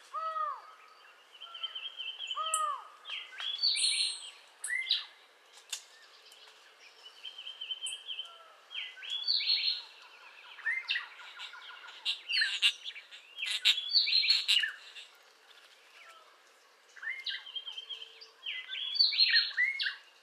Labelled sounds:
Rosy Thrush-tanager (Rhodinocichla rosea)
- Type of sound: song